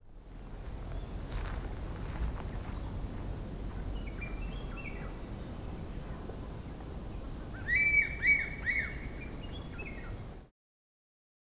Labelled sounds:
Crested Serpent Eagle (Spilornis cheela)
- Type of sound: call
- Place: Pune (near Varoti Kh.), Pune Division, Maharashtra, India
- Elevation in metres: 700
- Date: 2022-02-12 17:30